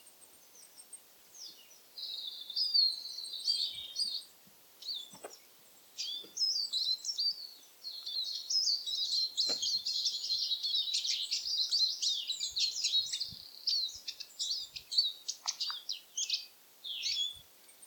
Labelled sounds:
Eurasian Siskin (Spinus spinus)
- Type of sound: call, song
- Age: adult
- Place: Tjele, Viborg Municipality, Central Denmark Region, Denmark
- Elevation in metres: 10
- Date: 2021-04-03 12:24